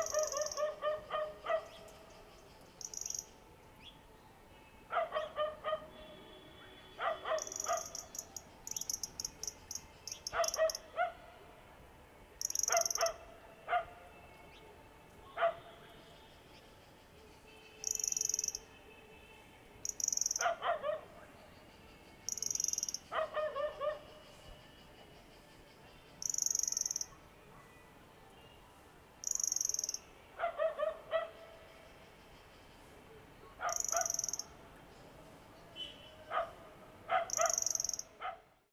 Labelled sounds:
Blue-fronted Redstart (Phoenicurus frontalis)
- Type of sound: call